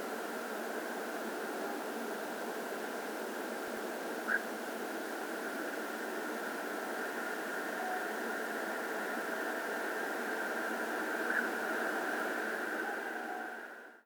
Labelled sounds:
Black-crowned Night Heron (Nycticorax nycticorax)
- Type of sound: flight call